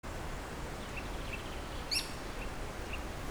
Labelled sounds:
Great Spotted Woodpecker (Dendrocopos major)
- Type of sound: call
- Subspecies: poelzami
- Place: Sym, Astara, Azerbaijan
- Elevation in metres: 500
- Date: 2019-04-15 14:00